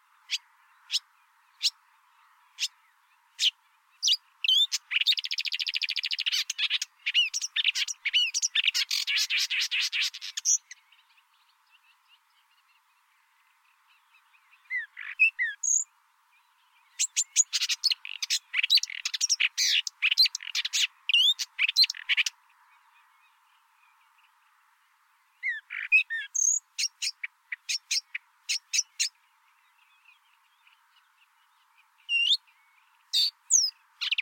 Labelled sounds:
Marsh Warbler (Acrocephalus palustris)
- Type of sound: song